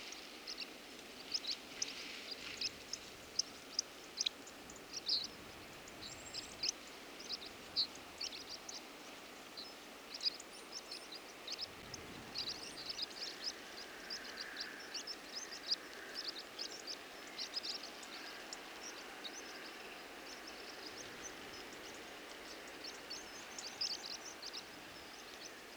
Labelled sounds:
Yellowhammer (Emberiza citrinella)
- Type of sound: call, flight call
- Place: Arrondissement de Quimper (near Cléden-Cap-Sizun), Finistere, Brittany, France
- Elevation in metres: 50
- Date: 2023-12-18 08:30